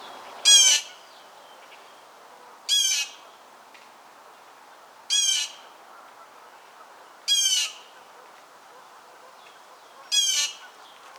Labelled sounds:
Blue Jay (Cyanocitta cristata)
- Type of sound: call
- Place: Lafayette, Boulder County, Colorado, United States
- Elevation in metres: 1600
- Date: 2020-09-16 09:17
- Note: A Blue Jay jabbering form the top of a Willow at Greenlee Preserve